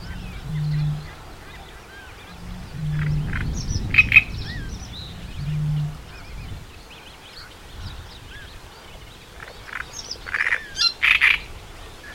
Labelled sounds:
Great Reed Warbler (Acrocephalus arundinaceus)
- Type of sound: song
- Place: Kalloe Graa, Kalloe Vig, Sakskoebing, Denmark
- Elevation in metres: 3
- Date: 2016-05-26 16:23
- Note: The greater reed warbler was not signing a full song and moved around a lot - making people believe that there was more than on bird - this day there did not seems to be more than one bird. We did see it fly between three 'song posts'. Starts off wit a very nice Eurasian bittern